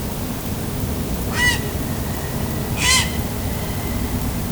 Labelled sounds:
Grey Heron (Ardea cinerea)
- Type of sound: flight call, nocturnal flight call
- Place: Parc de Saint-Cloud (near Saint-Cloud), Hauts-de-Seine, Île-de-France, France
- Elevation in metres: 130
- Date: 2019-08-10 00:00